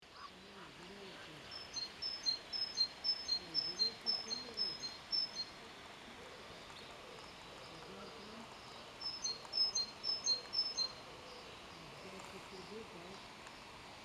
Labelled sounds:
Great Tit (Parus major)
- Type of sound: song
- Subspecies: major
- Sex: male
- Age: adult
- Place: Toky, Pidvolochys'kyi district, Ternopil's'ka oblast, Ukraine
- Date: 2020-06-26 19:01